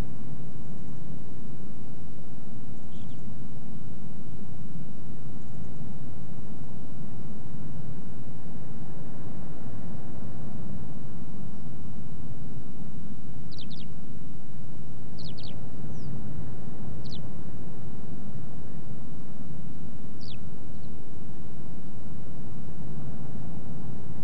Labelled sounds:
Eurasian Skylark (Alauda arvensis)
- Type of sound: flight call